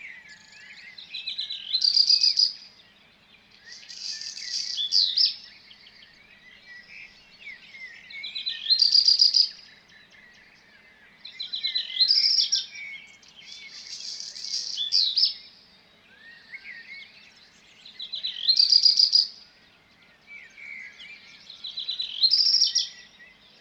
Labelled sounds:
Black Redstart (Phoenicurus ochruros)
- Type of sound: song